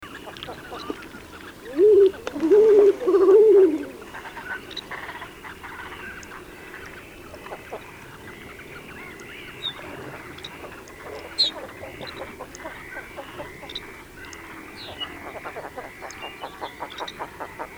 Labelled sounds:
King Eider (Somateria spectabilis)
- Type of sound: call, song
- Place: Freshwater Lake, Barrow, North Slope Borough, Alaska, United States
- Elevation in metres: 10
- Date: 2013-06-13 00:50
- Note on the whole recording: natural vocalizations; songs from four displaying males, and calls from females. These birds were in a loose flock in the grassy margin of a large tundra lake, and both males and females would aggressively interact with each other between bouts of displaying